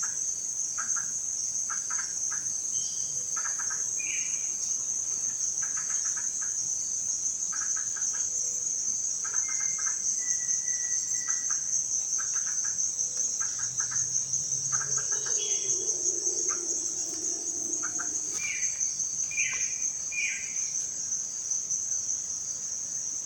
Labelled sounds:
Song Wren (Cyphorhinus phaeocephalus)